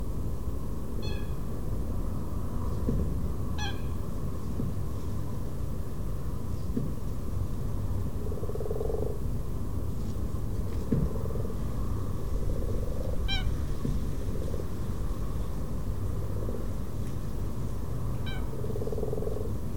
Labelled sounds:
Eurasian Coot (Fulica atra)
- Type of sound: flight call, nocturnal flight call
- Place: Great Britain (near Hunmanby), North Yorkshire, England, United Kingdom
- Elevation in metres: 60
- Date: 2021-03-16 21:54